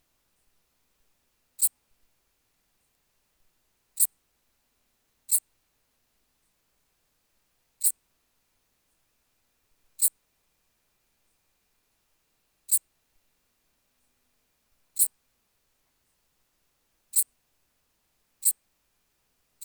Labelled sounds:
Greek Marbled Bush-cricket (Eupholidoptera megastyla)